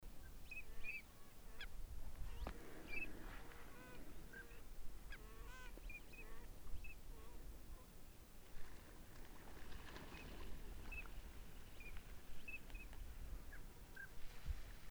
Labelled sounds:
Yellow-billed Teal (Anas flavirostris)
- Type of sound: Call
- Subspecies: oxyptera
- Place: A 4 km al SW de Abra Pampa, Jujuy, Argentina
- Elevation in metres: 3500
- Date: 2012-02-13 09:00